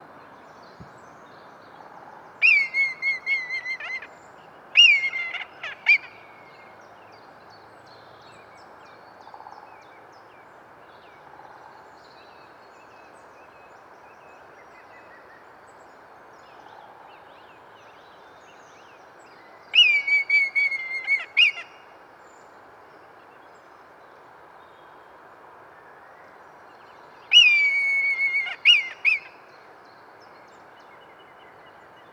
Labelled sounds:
Red Kite (Milvus milvus)
- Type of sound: call
- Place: Gateshead, England, United Kingdom
- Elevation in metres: 30
- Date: 2010-04-03 07:30